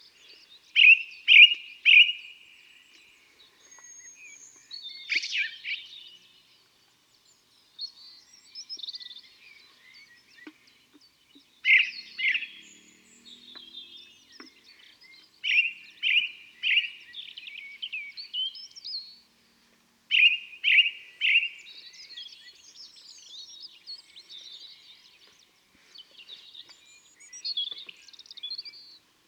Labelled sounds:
Ring Ouzel (Turdus torquatus)
- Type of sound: song
- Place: Parc naturel régional du Vercors (near Lans-en-Vercors), Isere, Auvergne-Rhône-Alpes, France
- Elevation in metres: 1700
- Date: 2022-05-26 07:00